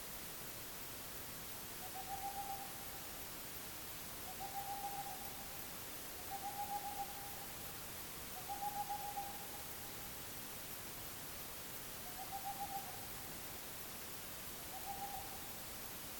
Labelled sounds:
Boreal Owl (Aegolius funereus)
- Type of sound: song